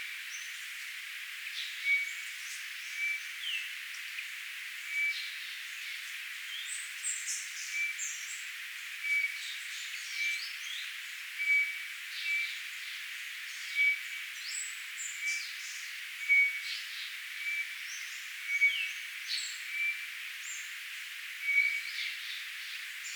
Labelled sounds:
Dark Batis (Batis crypta)
- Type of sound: call